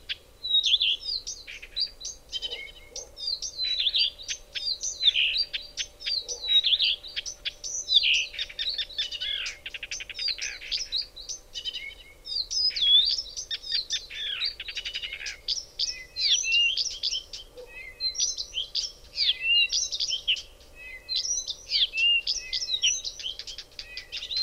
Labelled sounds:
Blyth's Reed Warbler (Acrocephalus dumetorum)